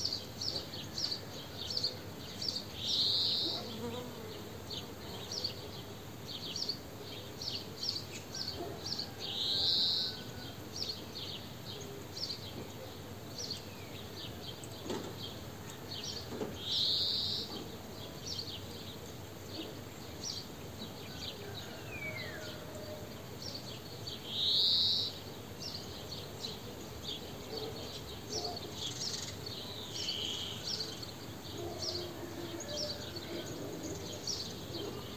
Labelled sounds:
European Greenfinch (Chloris chloris)
- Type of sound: song